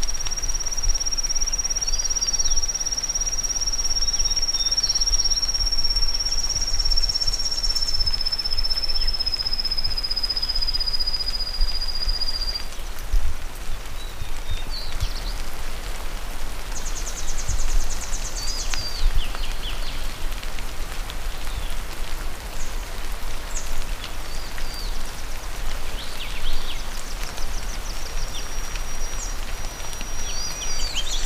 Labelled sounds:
Yellow-bellied Bush Warbler (Horornis acanthizoides)
- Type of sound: song